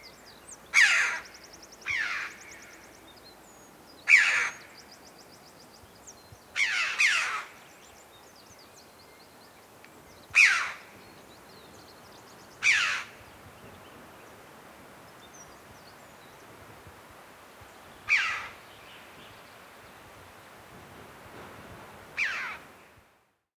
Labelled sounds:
Red-billed Chough (Pyrrhocorax pyrrhocorax)
- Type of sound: call